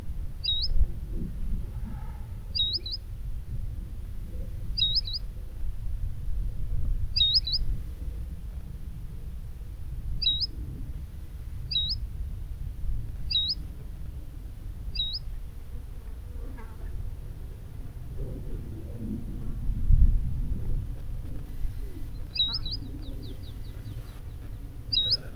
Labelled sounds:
Tawny Pipit (Anthus campestris)
- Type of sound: song
- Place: Vezzano, Autonomous Province of Trento, Trentino-South Tyrol, Italy
- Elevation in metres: 1600
- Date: 2022-06-08 07:55